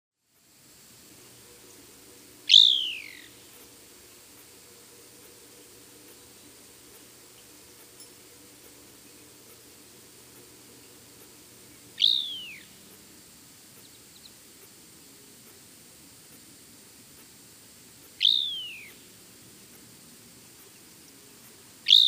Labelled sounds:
Couch's Kingbird (Tyrannus couchii)
- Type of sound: call
- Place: Bentsen-Rio Grande SP, Texas, United States
- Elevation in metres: 40
- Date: 2015-05-13 07:57
- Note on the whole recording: single bird in the open on a telephone wire